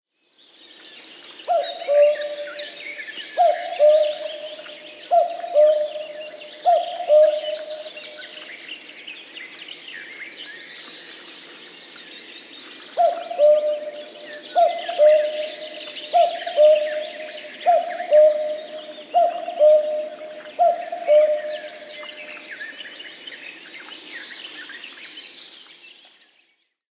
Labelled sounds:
Common Cuckoo (Cuculus canorus)
- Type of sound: song
- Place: Sala Municipality, Västmanland County, Sweden
- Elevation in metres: 60
- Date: 2022-06-04 08:00